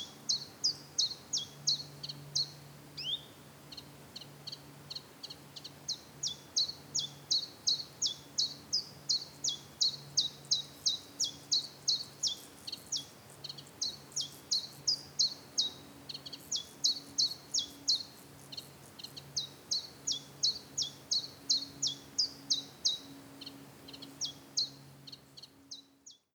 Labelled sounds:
Common Chiffchaff (Phylloscopus collybita)